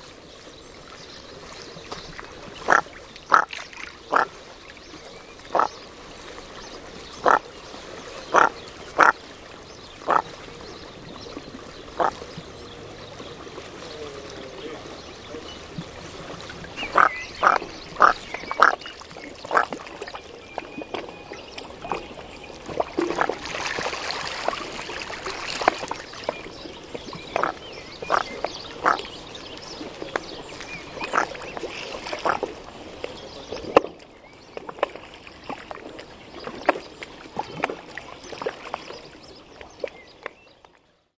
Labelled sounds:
Common Merganser (Mergus merganser)
- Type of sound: alarm call